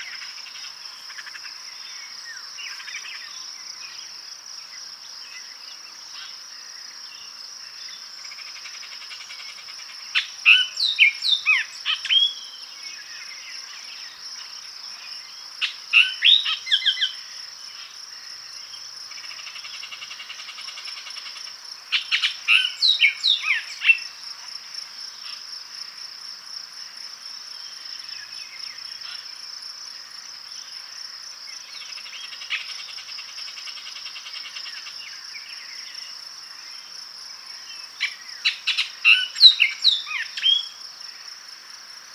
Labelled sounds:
Bullock's Oriole (Icterus bullockii)